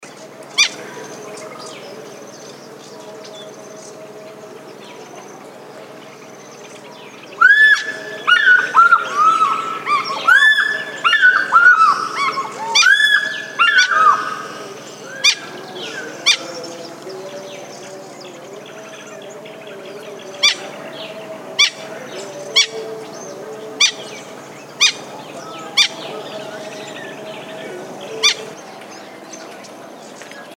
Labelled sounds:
Giant Kingfisher (Megaceryle maxima)
- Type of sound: call
- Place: Awassa, Sidama, Southern Nations, Nationalities, and People's Region, Ethiopia
- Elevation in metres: 1700
- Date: 2015-01-20 07:10